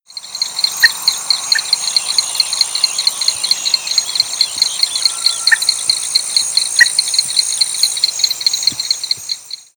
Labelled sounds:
Ash-throated Crake (Mustelirallus albicollis)
- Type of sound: call
- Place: Savane Beauséjour, Montsinéry-Tonnegrande, French Guiana
- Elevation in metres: 10
- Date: 2020-02-20 18:00